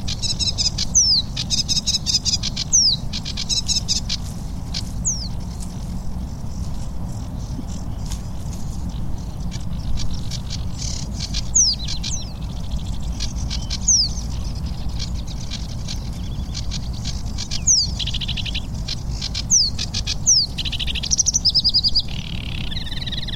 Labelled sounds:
Sedge Warbler (Acrocephalus schoenobaenus)
- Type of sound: song